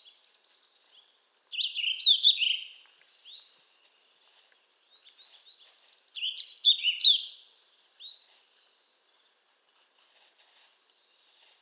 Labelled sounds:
Warbling Vireo (Vireo gilvus)
- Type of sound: song